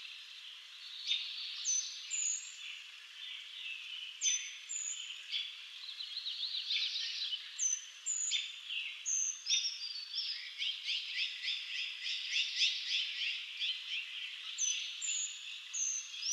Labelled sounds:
Brown Creeper (Certhia americana)
- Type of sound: song